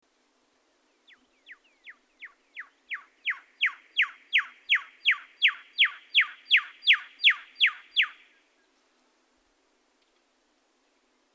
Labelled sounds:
Gilbert's Whistler (Pachycephala inornata)
- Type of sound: song
- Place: Gluepot, SA, Australia
- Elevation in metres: 75
- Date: 2009-10-31